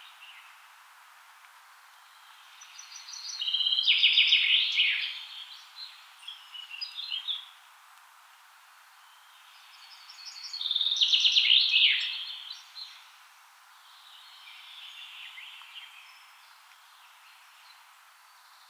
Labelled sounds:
Common Chaffinch (Fringilla coelebs)
- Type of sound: song